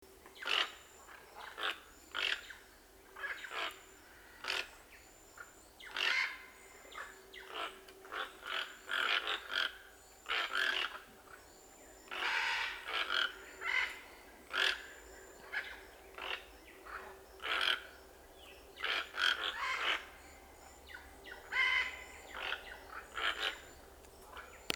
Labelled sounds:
Toco Toucan (Ramphastos toco)
- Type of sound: song
- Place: Buraco das Araras, Jardim - MS, Brazil
- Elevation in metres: 240
- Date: 2012-10-04 06:00